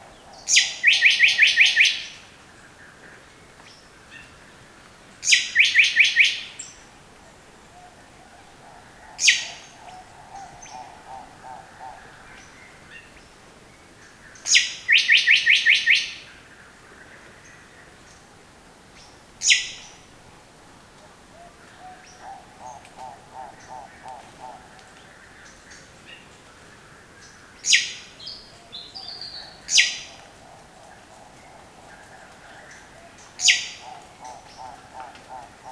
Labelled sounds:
Common Square-tailed Drongo (Dicrurus ludwigii)
- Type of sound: call
- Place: Suni camp, Chita Forest, southern Udzungwa Scarp, Tanzania
- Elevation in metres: 1530
- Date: 2019-07-08 08:20